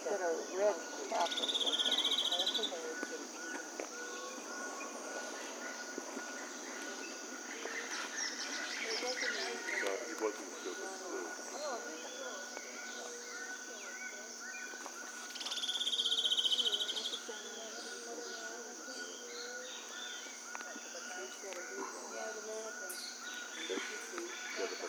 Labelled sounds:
Cinereous Becard (Pachyramphus rufus)
- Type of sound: song